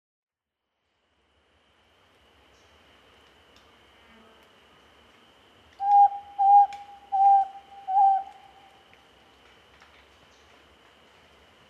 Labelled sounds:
Alta Floresta Antpitta (Hylopezus whittakeri)
- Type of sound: song
- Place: Estrada da Mineradora Sinop, Mato Grosso, Brazil
- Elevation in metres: 320
- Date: 2016-07-30 17:30